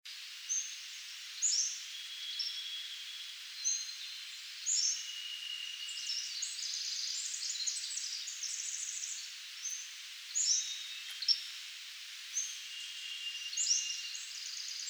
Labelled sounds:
Pacific-slope Flycatcher (Empidonax difficilis)
- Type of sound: song
- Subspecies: difficilis
- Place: Fish Creek, near Hyder, Alaska, United States
- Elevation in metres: 40
- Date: 2014-06-24 07:26
- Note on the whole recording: interval altered at 0:36